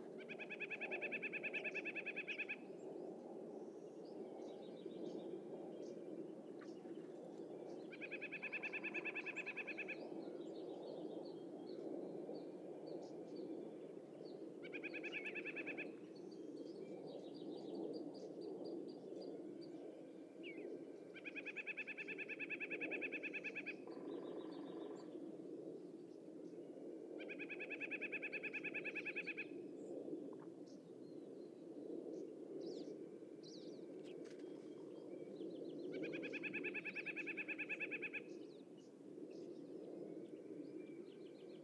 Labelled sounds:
White-breasted Nuthatch (Sitta carolinensis)